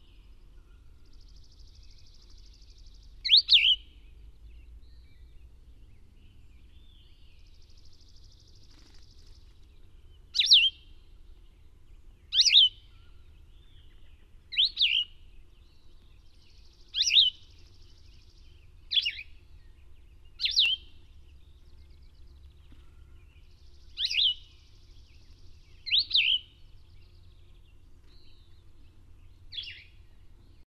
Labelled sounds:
Cassin's Vireo (Vireo cassinii)
- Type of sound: song